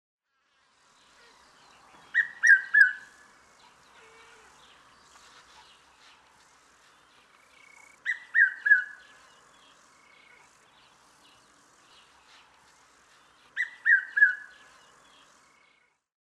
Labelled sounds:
Red-chested Cuckoo (Cuculus solitarius)
- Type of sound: song
- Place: Polokwane Game Reserve, Polokwane, Limpopo, South Africa
- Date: 2013-02-04 09:00